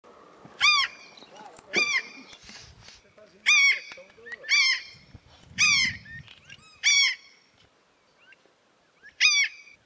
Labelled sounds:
Large-billed Tern (Phaetusa simplex)
- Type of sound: song
- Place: Condomínio Mansões do Araguaia - Nova Crixás, Goiás, Brazil
- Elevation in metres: 260
- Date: 2018-10-26 9:17